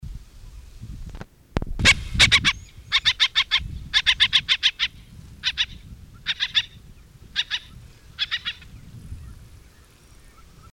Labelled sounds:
Noble Snipe (Gallinago nobilis)
- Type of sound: call, call when flushed
- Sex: male
- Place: Carchi: Páramo El Angel 5 km NE El Angel, Ecuador
- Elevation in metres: 3350
- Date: 1990-11-14